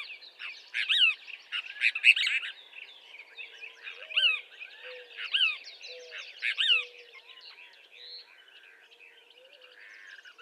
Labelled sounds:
Cassin's Kingbird (Tyrannus vociferans)
- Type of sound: dawn song